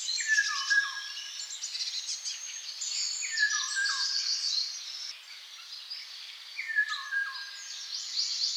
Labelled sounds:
Eurasian Golden Oriole (Oriolus oriolus)
- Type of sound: song
- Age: adult
- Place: Ammerdamm Ost (near Fischen), Weilheim-Schongau, Oberbayern, Bayern, Germany
- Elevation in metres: 550
- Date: 2010-06-27 05:05
- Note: three flute strophes, cuts of a longer soundscape